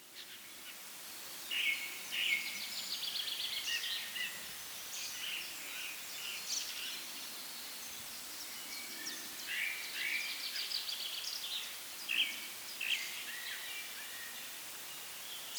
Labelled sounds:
Ring Ouzel (Turdus torquatus)
- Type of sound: song
- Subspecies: alpestris
- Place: Haut-Jura, Gex, Ain, France
- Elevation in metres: 1450
- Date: 2014-05-23 11:00